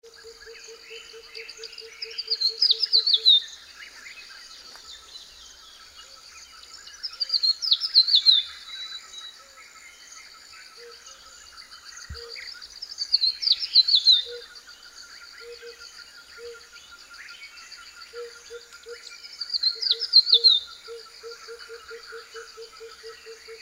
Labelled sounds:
Green Crombec (Sylvietta virens)
- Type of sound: song
- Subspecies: virens
- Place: Lake Barombi Mbo, Cameroon
- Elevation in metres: 700
- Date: 2012-03-28
- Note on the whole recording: Singing from secondary forest edge undergrowth